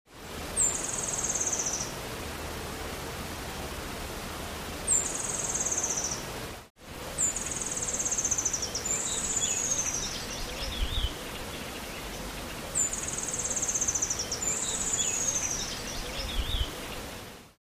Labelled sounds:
Rufous-tailed Hummingbird (Amazilia tzacatl)
- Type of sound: Various calls (Song?)
- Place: Lamanai Outpost Lodge, Belize
- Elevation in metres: 20
- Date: 2011-03-30
- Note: Second cut looped